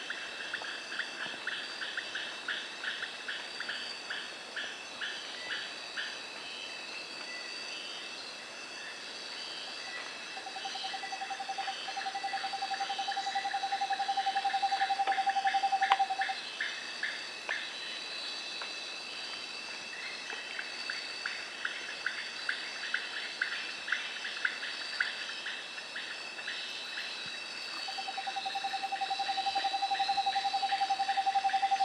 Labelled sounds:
Black-capped Screech Owl (Megascops atricapilla)
- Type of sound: song